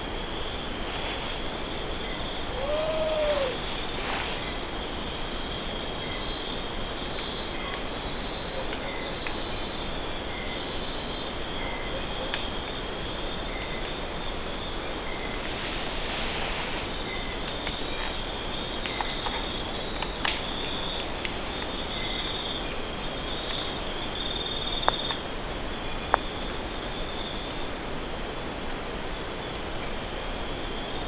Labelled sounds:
Tawny-browed Owl (Pulsatrix koeniswaldiana)
- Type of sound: call